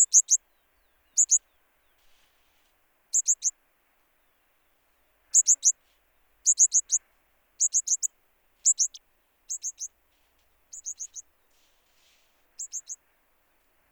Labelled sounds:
Yellow-bridled Finch (Melanodera xanthogramma)
- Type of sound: call